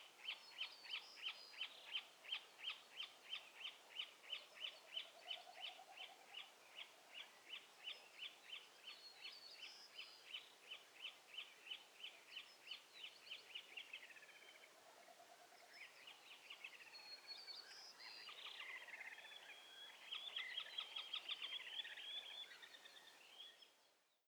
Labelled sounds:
Semipalmated Plover (Charadrius semipalmatus)